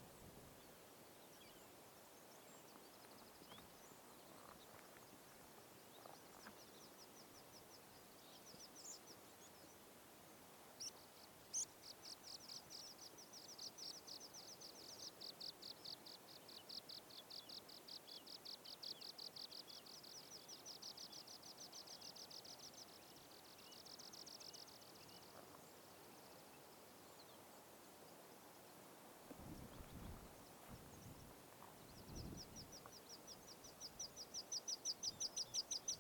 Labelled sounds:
European Rock Pipit (Anthus petrosus)
- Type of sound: song